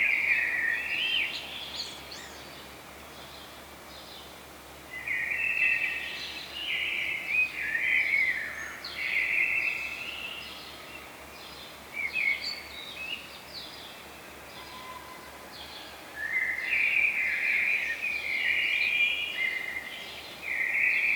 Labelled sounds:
Common Blackbird (Turdus merula)
- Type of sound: song